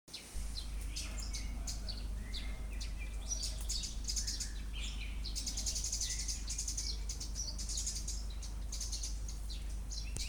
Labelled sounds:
Eurasian Tree Sparrow (Passer montanus)
- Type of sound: duet
- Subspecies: saturatus
- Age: adult
- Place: Shanghai, Shang Hai Shi, China
- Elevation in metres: 4
- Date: 2022-05-24 10:34